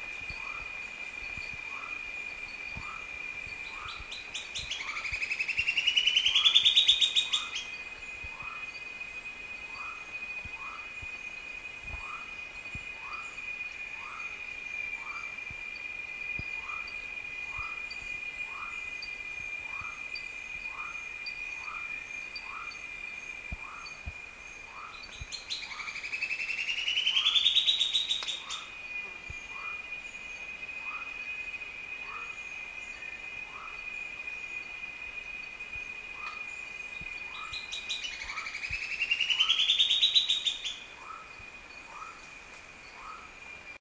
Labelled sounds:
Ceara Woodcreeper (Xiphorhynchus atlanticus)
- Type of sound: song